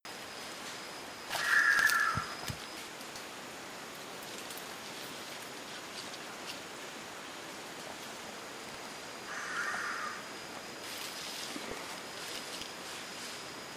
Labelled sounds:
Golden-green Woodpecker (Piculus chrysochloros)
- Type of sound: call, drumming, song
- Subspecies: laemostictus
- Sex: male
- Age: adult
- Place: Taquaral de Goiás, Taquaral de Goiás, Goiás, Brazil
- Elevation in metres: 750
- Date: 2022-05-26 16:44